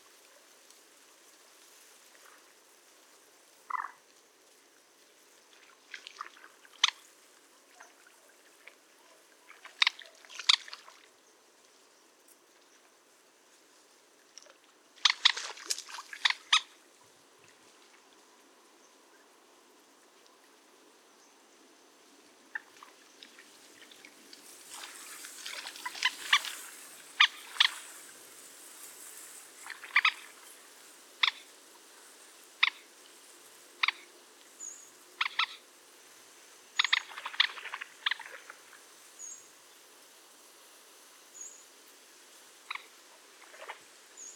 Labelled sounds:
Common Moorhen (Gallinula chloropus)
- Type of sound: agitation call